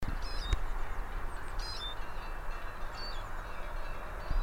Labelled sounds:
Eurasian Siskin (Spinus spinus)
- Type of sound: flight call
- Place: Flugplatz Wangen-Lachen (near Lachen), March, Schwyz, Switzerland
- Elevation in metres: 400
- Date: 2015-10-06 10:00